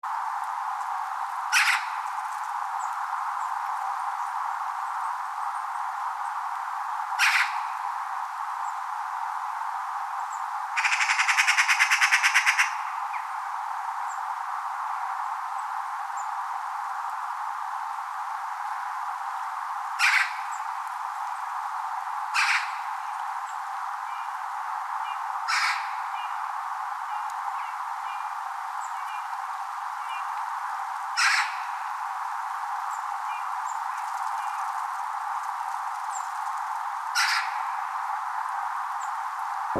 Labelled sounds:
Eurasian Magpie (Pica pica)
- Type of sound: call
- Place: Cheboksary, gorod Cheboksary, Республика Чувашская - Чувашия, Russian Federation
- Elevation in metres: 190
- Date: 2014-12-14 10:30